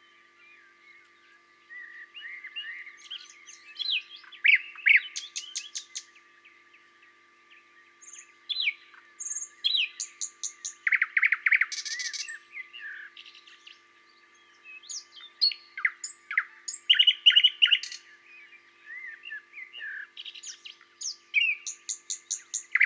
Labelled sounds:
Thrush Nightingale (Luscinia luscinia)